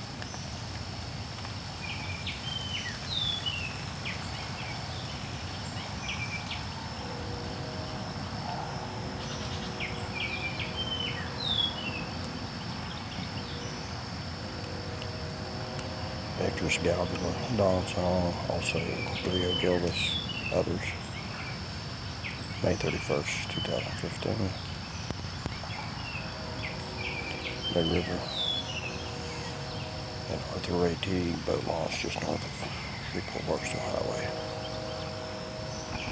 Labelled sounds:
Baltimore Oriole (Icterus galbula)